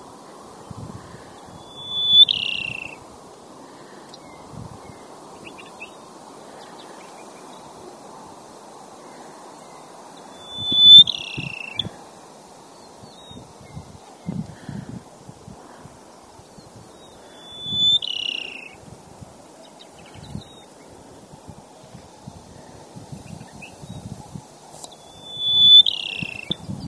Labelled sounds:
African Rock Pipit (Anthus crenatus)
- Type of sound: song